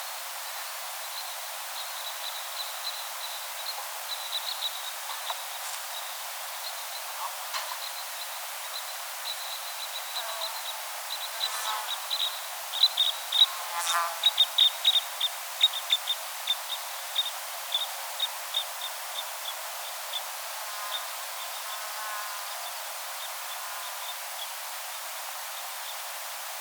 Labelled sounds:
Red Crossbill (Loxia curvirostra)
- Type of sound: call
- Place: Baikal Ringing Station, Tankhoy, Irkutsk, Russian Federation
- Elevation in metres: 440
- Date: 2018-06-04 09:34